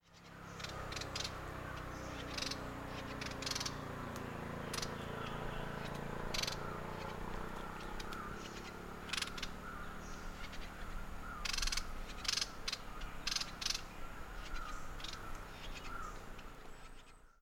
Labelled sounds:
Dark-fronted Babbler (Dumetia atriceps)
- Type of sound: call
- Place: Kegalle, Sabaragamuwa Province, Sri Lanka
- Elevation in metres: 140
- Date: 2018-12-22 12:00
- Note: Small skulking group calling from roadside ferns; keeping low